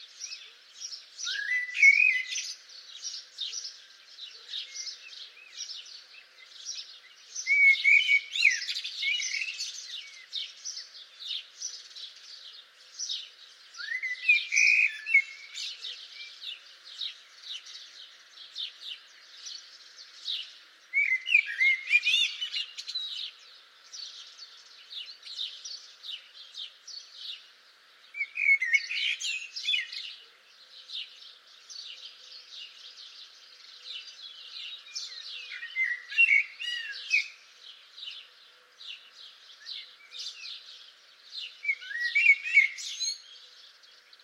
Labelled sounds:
Common Blackbird (Turdus merula)
- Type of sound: song
- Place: Gerani, Chania, Crete, Greece
- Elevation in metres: 10
- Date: 2013-05-07 06:00